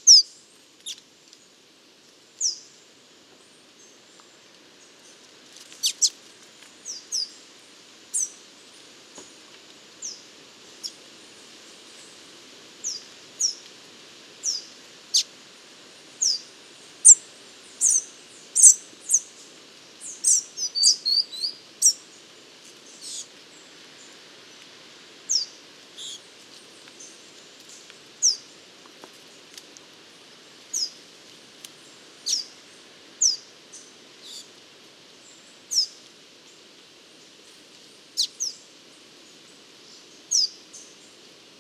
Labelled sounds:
Black-and-yellow Tanager (Chrysothlypis chrysomelas)
- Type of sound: call